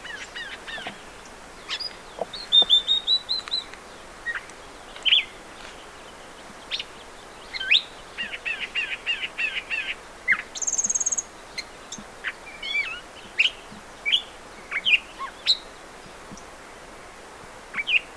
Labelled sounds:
Ocellated Thrasher (Toxostoma ocellatum)
- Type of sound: song
- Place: San Juan Chicomezúchil, San Juan Chicomezúchil, Oaxaca, Mexico
- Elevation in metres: 1700
- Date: 2019-01-12 10:36
- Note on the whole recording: Recorded in dry scrub with a Sony PCM-M10 recorder and a Sennheiser ME67 microphone. Edits to the file: trimmed and normalized to -3 dB